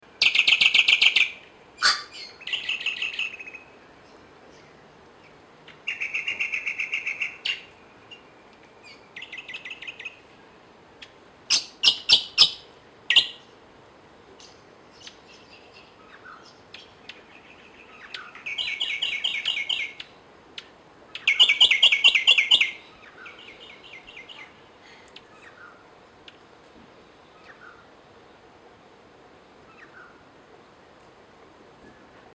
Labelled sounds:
Brown Honeyeater (Lichmera indistincta)
- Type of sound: call
- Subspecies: ocularis
- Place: Banora Point, New South Wales, Australia
- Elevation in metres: 0
- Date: 2015-07-09 17:30
- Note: Several birds calling at dusk